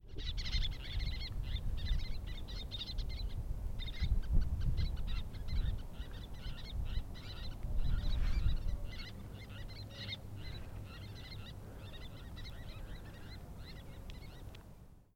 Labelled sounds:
Saunders's Tern (Sternula saundersi)
- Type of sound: call, flight call
- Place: Lulu Island, Abu Dhabi, United Arab Emirates
- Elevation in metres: 0
- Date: 2020-03-14 10:00
- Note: 7 birds on beach, all bar one an adult in breeding plumage. Same birds as featured in XC544159